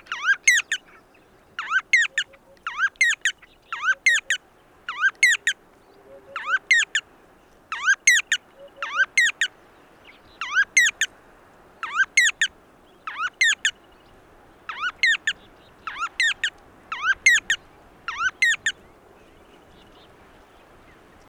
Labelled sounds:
D'Arnaud's Barbet (Trachyphonus darnaudii)
- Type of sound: song